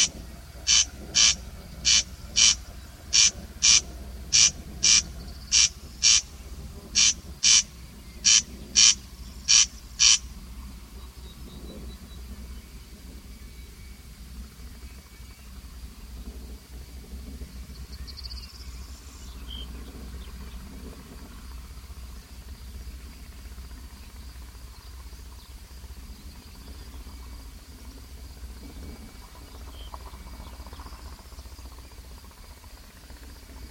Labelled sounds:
Corn Crake (Crex crex)
- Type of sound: song